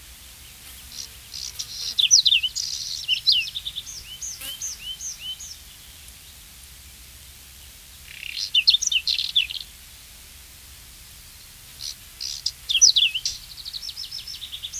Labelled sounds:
Whinchat (Saxicola rubetra)
- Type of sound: song